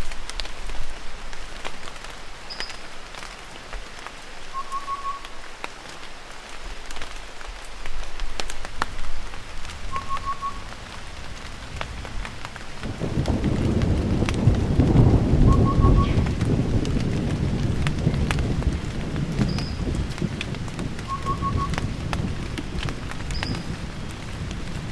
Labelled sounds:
Willard's Sooty Boubou (Laniarius willardi)
- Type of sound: song